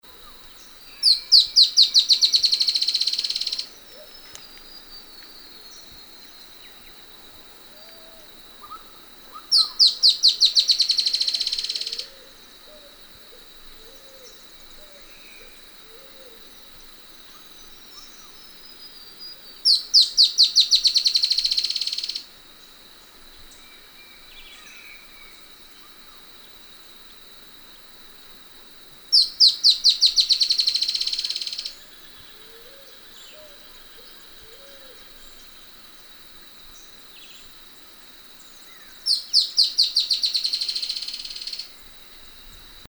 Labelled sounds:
Dusky-tailed Antbird (Drymophila malura)
- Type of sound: canto
- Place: PE Intervales, Ribeirao Grande-SP, São Paulo, Brazil
- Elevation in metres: 950
- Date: 2017-03-24 06:55